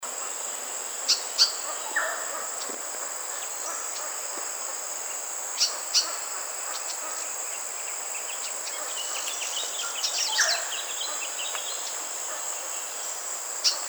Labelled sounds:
White-naped Monarch (Carterornis pileatus)
- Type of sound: call, song
- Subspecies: pileatus
- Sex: male
- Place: north of Weda Resort, Central Halmahera, North Maluku (approx location), Indonesia
- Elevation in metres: 120
- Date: 2014-08-26 11:45
- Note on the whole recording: Same male as XC193826